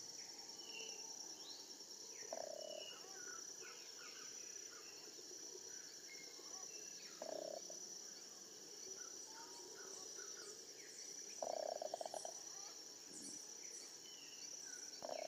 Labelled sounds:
Green Ibis (Mesembrinibis cayennensis)
- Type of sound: call